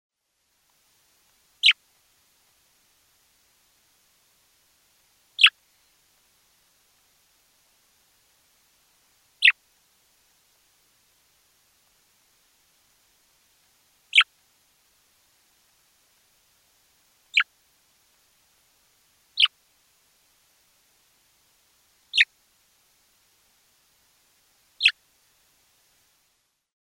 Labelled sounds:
Rufous-banded Miner (Geositta rufipennis)
- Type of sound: call
- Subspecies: ottowi
- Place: Parque Nacional El Condorito (Pampa de Achala), Cordoba, Argentina